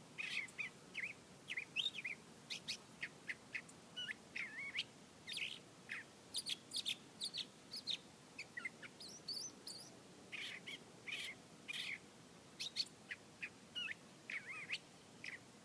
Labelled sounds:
California Thrasher (Toxostoma redivivum)
- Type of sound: song